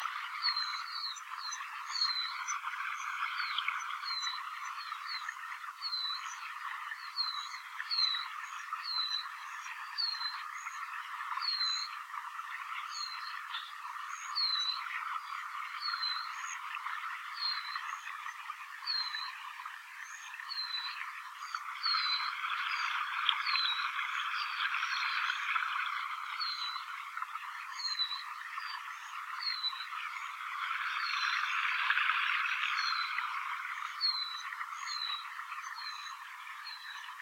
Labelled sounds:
Socotra White-eye (Zosterops socotranus)
- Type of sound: call
- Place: Wadi Zirage, Socotra, Yemen
- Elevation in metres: 650
- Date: 2000-03-02 17:40
- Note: Group of 9 going to roost at dusk. Running water of wadi in background. Recording heavily processed in Audacity (clicks removed, normalised, high-pass filtered, noise removed)